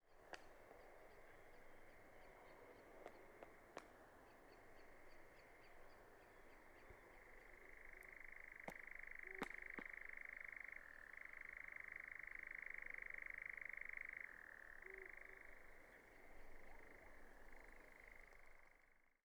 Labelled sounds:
European Nightjar (Caprimulgus europaeus)
- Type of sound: call, song
- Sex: male
- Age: adult
- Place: Tierra de Pinares (near Olmedo), Valladolid, Castilla y León, Spain
- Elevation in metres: 750
- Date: 2021-06-05 21:00
- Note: Bird flying inside Pinus pinaster forest